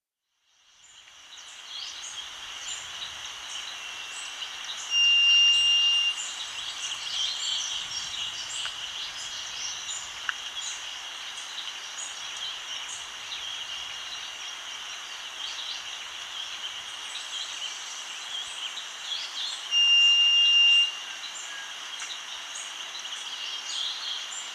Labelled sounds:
White-eared Solitaire (Entomodestes leucotis)
- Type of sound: song
- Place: Abra Patricia road, San Martín, Peru
- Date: 2007-12-29 06:20
- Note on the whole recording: ID certainty 100%. (Archiv. tape 523 side A track 63 seq. A)